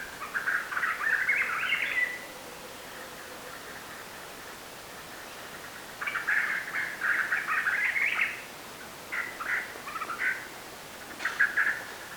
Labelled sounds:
Little Greenbul (Eurillas virens)